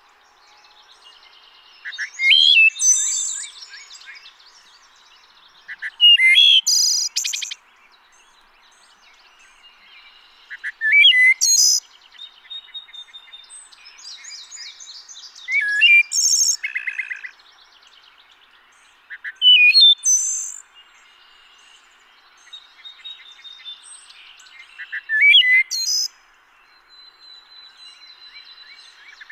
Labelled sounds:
Wood Thrush (Hylocichla mustelina)
- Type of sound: song